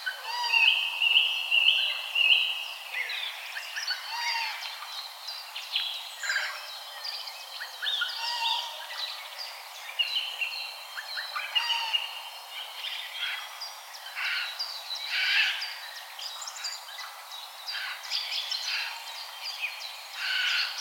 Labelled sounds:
Eurasian Jay (Garrulus glandarius)
- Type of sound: spring calls